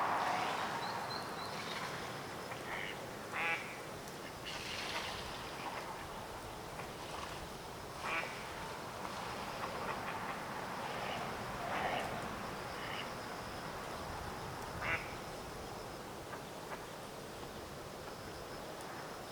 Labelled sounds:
Mallard (Anas platyrhynchos)
- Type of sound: call